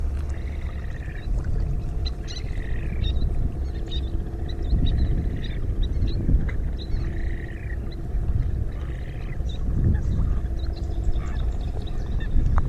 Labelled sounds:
Eurasian Spoonbill (Platalea leucorodia)
- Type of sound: call
- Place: Ludo--salinas e ribeira de São Lourenço (percurso norte), Portugal
- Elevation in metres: 0
- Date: 2022-08-26 10:24